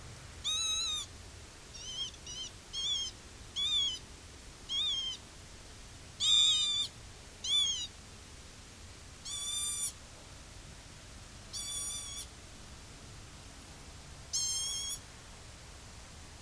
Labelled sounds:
Northern Lapwing (Vanellus vanellus)
- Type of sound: flight call
- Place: Arrondissement de Poitiers (near Liniers), Vienne, Nouvelle-Aquitaine, France
- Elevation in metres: 130
- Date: 2021-10-26 22:30